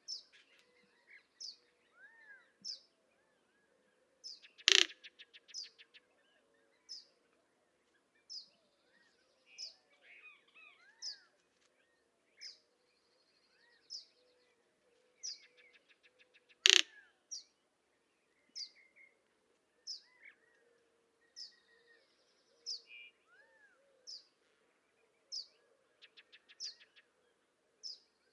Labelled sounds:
Greater Roadrunner (Geococcyx californianus)
- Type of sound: bill rattle